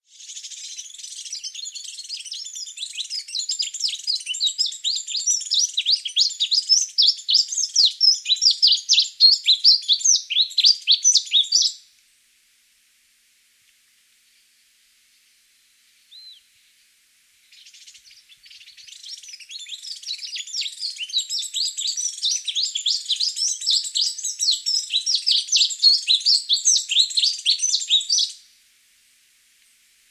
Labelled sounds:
Spectacled Whitestart (Myioborus melanocephalus)
- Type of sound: duet
- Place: Carpish Tunnel, Huánuco, Peru
- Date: 2008-07-30 06:40
- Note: ID certainty 100%. (Archiv. tape 533 side A track 160 seq. A)